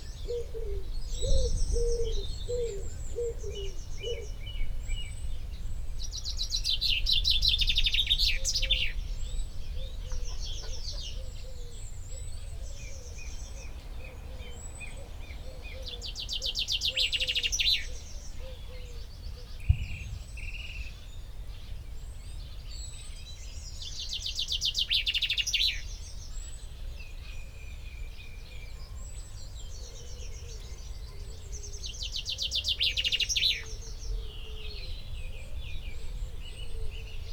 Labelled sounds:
Common Chaffinch (Fringilla coelebs)